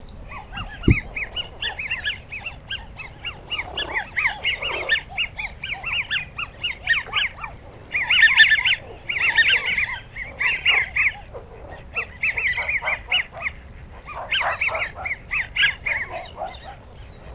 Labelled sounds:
American Wigeon (Mareca americana)
- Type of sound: call, song
- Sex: female, male
- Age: adult
- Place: Fort Lowell Park (near Tucson), Pima County, Arizona, United States
- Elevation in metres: 750
- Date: 2023-12-24 09:16
- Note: Male calls and female growl/grunts. Urban park with ponds. Trimmed and normalized